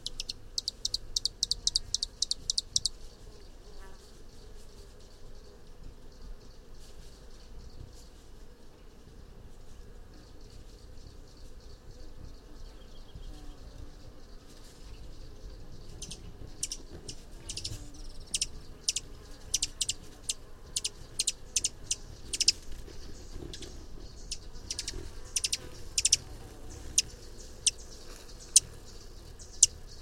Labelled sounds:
White-eared Hummingbird (Basilinna leucotis)